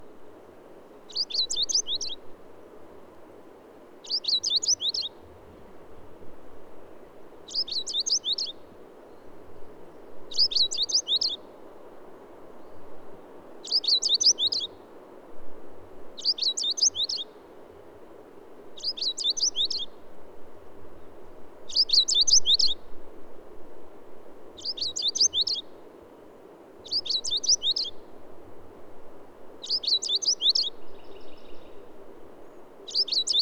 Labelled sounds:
Long-tailed Rosefinch (Carpodacus sibiricus)
- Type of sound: song
- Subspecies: ussuriensis
- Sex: male
- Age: adult
- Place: Terneysky District, Primorsky Krai, Russian Federation
- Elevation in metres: 260
- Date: 2011-05-31 17:01
- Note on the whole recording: Normalized to -3dB, low cut filter, perched in open birch woodland. Male on plumage. Weather good. Part of longer .wav recording. Exact location unknown